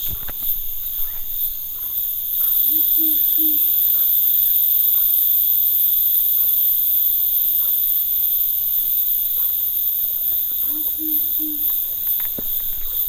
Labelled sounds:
Greater Coucal (Centropus sinensis)
- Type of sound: call
- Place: Taman Negara National Park, Malaysia
- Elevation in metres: 220
- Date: 2019-05-30 07:00